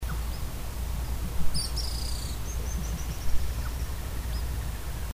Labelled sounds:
Straneck's Tyrannulet (Serpophaga griseicapilla)
- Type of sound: song
- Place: Aeropuerto de la ciudad de Catamarca, Catamarca, Argentina
- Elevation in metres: 200
- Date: 2012-04-25